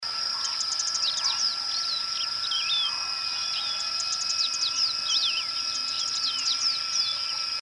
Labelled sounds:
Hooded Tanager (Nemosia pileata)
- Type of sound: song
- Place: Fazenda Branca dos Tavares, União dos Palmares, Alagoas, Brazil
- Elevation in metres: 300
- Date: 2004-03-18 5:15
- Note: DCB 469-16A